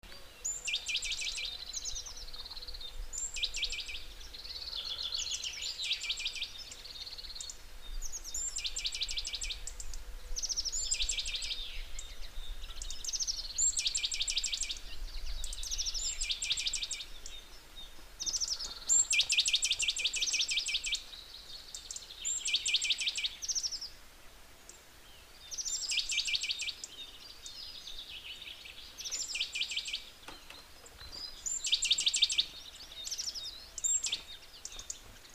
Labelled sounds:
Great Tit (Parus major)
- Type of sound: call
- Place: cañada de la cruz, santiago pontones, jaén, andalucía, Spain
- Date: 2017-03-12
- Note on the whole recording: Realizando una imitación de trepador azul